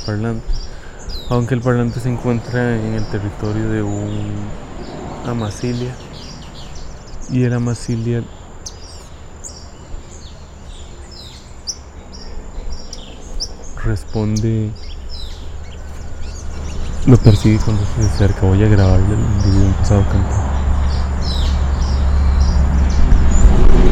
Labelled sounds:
Scaly-breasted Hummingbird (Phaeochroa cuvierii)
- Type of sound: song